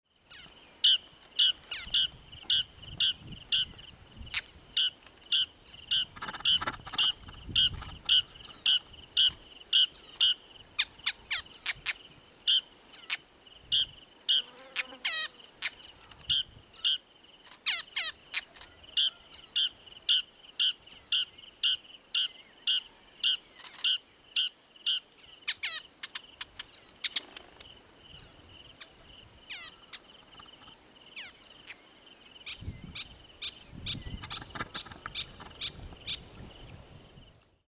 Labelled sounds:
Rock-loving Cisticola (Cisticola emini)
- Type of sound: call
- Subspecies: emini
- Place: Gembe Hills, Kenya
- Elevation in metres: 1500
- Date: 2017-11-27 09:40
- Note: Very local in this area among much more numerous C. woosnami. Aggressive response to playback of C. e. petrophilus from Nigeria (XC18903)